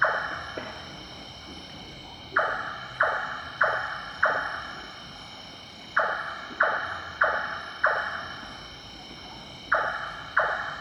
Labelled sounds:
Large-tailed Nightjar (Caprimulgus macrurus)
- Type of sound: song